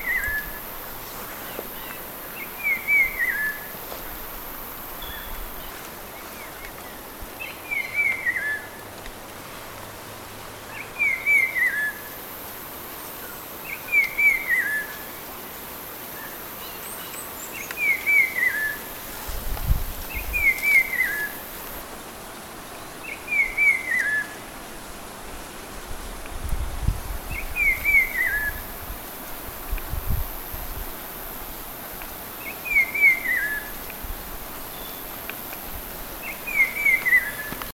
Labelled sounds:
Slate-colored Grosbeak (Saltator grossus)
- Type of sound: song